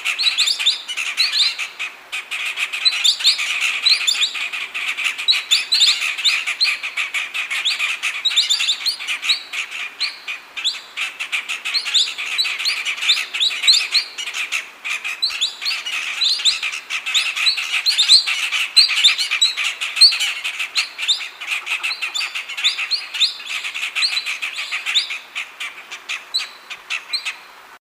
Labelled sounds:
Golden-tufted Mountain Grackle (Macroagelaius imthurni)
- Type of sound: call